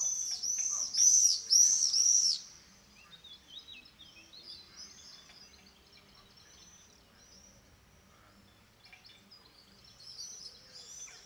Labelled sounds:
Common Swift (Apus apus)
- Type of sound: flight call